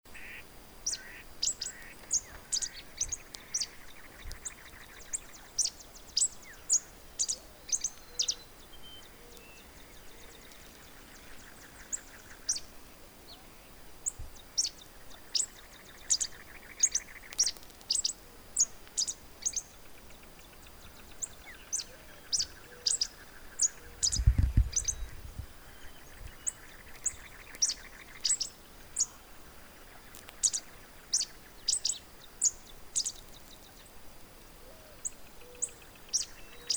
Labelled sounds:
Botteri's Sparrow (Peucaea botterii)
- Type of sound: song
- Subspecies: arizonae
- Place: Buenos Aires National Wildlife Refuge, Pima County, Arizona, United States
- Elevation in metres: 1100
- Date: 2011-08-17 18:44
- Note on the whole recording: 2nd cut of this individual; I don't know if this is endless song or endless calling or just chatter! It does work up into the regular song at times